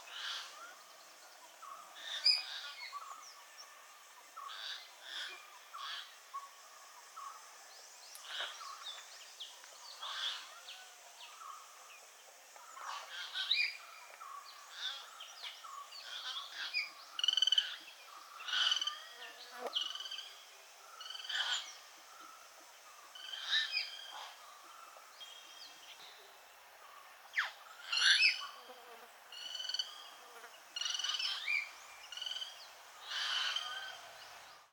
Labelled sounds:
Greater Flameback (Chrysocolaptes guttacristatus)
- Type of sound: call